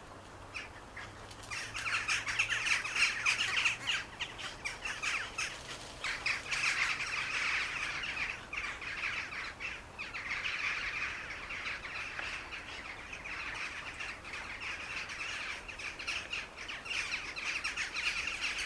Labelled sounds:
Western Jackdaw (Coloeus monedula)
- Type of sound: call